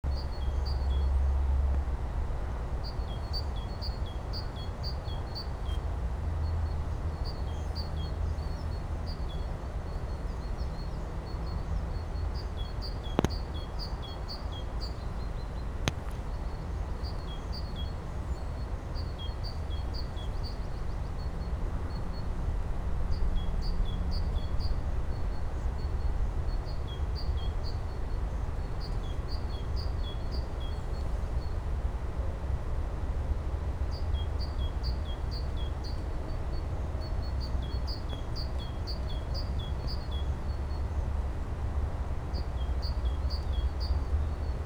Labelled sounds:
Great Tit (Parus major)
- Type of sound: song
- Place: Simferopol, Ukraine
- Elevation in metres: 260
- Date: 2019-03-04 09:00